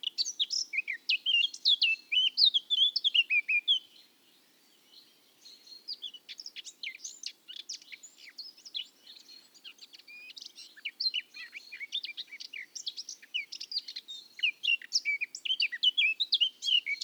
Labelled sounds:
Eurasian Blackcap (Sylvia atricapilla)
- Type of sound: song